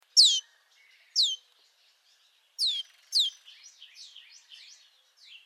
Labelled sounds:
Lesser Goldfinch (Spinus psaltria)
- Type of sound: begging call
- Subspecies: hesperophilus
- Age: juvenile
- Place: Portal, Arizona, United States
- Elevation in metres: 1400
- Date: 2020-06-07 06:05
- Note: calls from fledged, begging juvenile